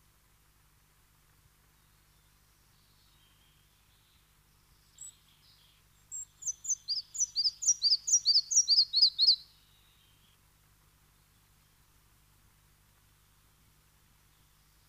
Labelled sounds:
Red-breasted Flycatcher (Ficedula parva)
- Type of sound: song